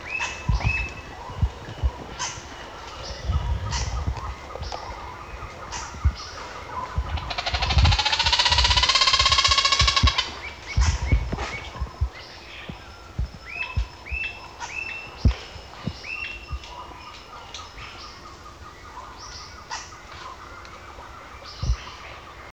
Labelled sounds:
Peruvian Recurvebill (Syndactyla ucayalae)